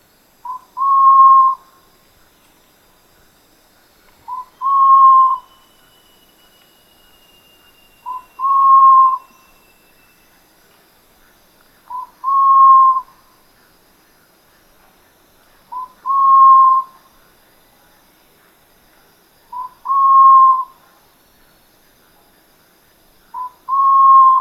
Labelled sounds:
Sapphire Quail-Dove (Geotrygon saphirina)
- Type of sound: song